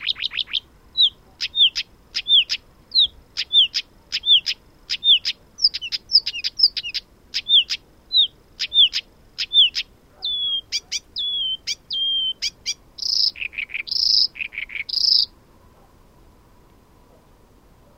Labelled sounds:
Blyth's Reed Warbler (Acrocephalus dumetorum)
- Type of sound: song